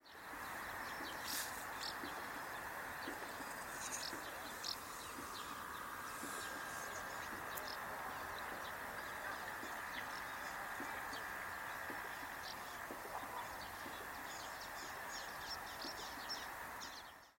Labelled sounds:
Common House Martin (Delichon urbicum)
- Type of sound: flight call
- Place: Estuário do Âncora, Caminha, Viana do Castelo, Portugal
- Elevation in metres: 0
- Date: 2021-08-05 08:56